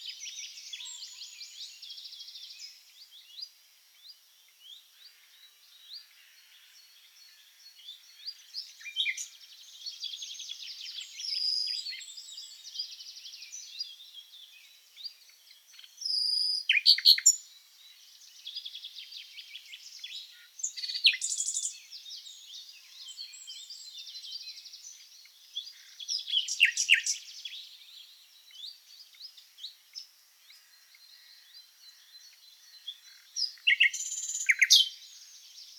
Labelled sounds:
Common Nightingale (Luscinia megarhynchos)
- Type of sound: song